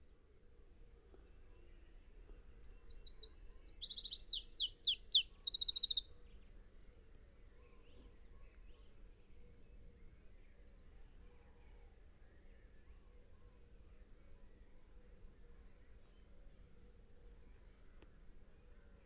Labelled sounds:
Eurasian Wren (Troglodytes troglodytes)
- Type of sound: song
- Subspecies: troglodytes
- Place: Ryedale District, (near Helperthorpe), North Yorkshire, England, United Kingdom
- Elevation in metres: 80
- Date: 2019-03-30 05:06